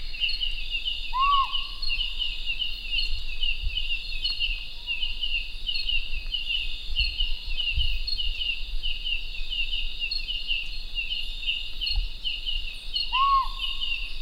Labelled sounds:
Rinjani Scops Owl (Otus jolandae)
- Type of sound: song